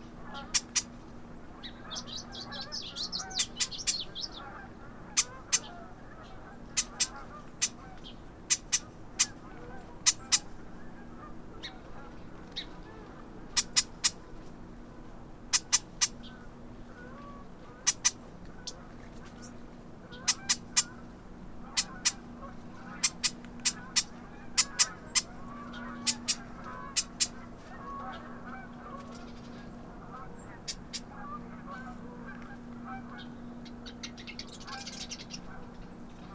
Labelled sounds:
Marsh Wren (Cistothorus palustris)
- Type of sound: juvenile male Recorded on a Marantz PMD661 recorder using a Sennheiser ME66 microphone. playback-used:no